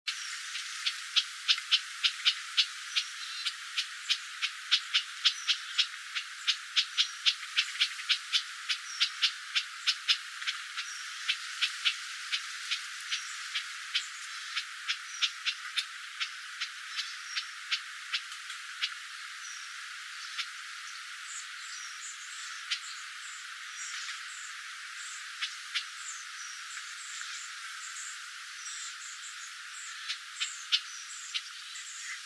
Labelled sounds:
Garden Warbler (Sylvia borin)
- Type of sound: call
- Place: Gedser, Vesterhave, Falster, Denmark
- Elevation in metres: 8
- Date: 2017-08-10 06:56
- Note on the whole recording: Filtering option 'high pass' used in Audacity. In addition, a volume increase applied. Camera sound also heard (ca 42 sec into the recording), yellowhammer at ca 55sec & 56sec and 1min12sec and 1min58sec etc. It was rather peculiar as I was watching two juv common whitethroat warblers (Sylvia communis) when hearing the garden warbler - hope the ID is correct